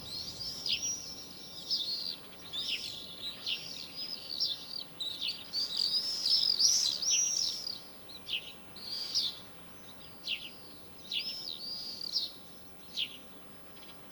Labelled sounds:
Pallid Swift (Apus pallidus)
- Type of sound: flight call